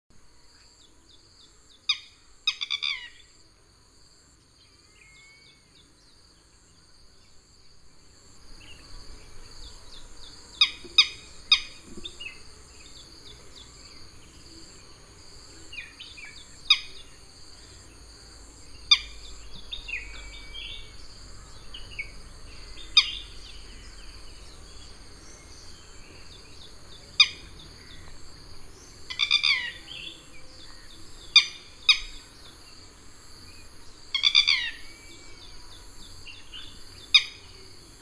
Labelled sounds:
Red-wattled Lapwing (Vanellus indicus)
- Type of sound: alarm call
- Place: Tiswadi (near Malar), North Goa, Goa, India
- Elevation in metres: 0
- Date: 2017-09-23 10:30
- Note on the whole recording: Pair of birds...on the ground...probably nesting close by